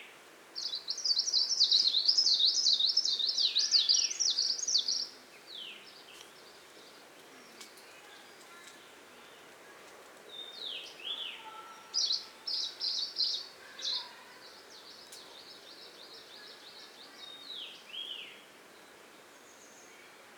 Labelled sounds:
Two-barred Warbler (Phylloscopus plumbeitarsus)
- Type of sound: song